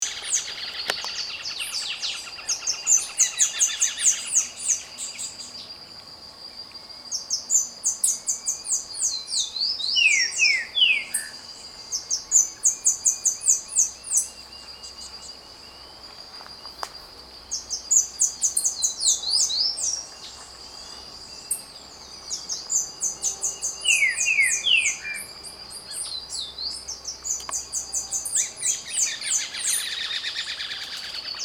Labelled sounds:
Saffron-billed Sparrow (Arremon flavirostris)
- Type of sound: song
- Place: Ribeirão Vermelho, Minas Gerais, Brazil
- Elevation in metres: 760
- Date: 2011-11-20 08:20